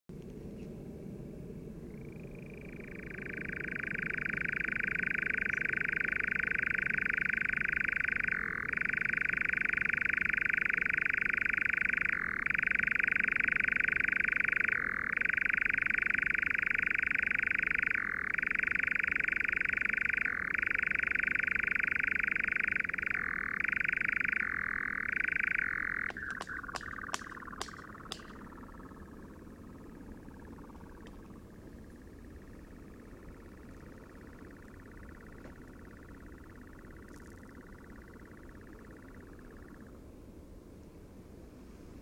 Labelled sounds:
European Nightjar (Caprimulgus europaeus)
- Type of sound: song, wing-claps
- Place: North Norfolk District (near Kelling), Norfolk, England, United Kingdom
- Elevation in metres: 70
- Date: 2015-06-23 22:00
- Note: Male singing then wing-clapping at passing female. Heathland with birch